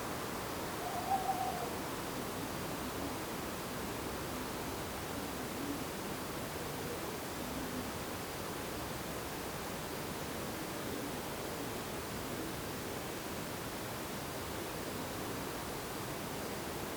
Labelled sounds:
Tawny Owl (Strix aluco)
- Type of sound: song